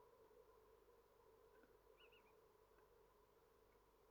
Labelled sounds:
Bar-tailed Godwit (Limosa lapponica)
- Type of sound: flight call
- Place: Camping Roosdunen (near Ballum), Ameland, Friesland, Netherlands
- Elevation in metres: 0
- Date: 2021-04-20 03:00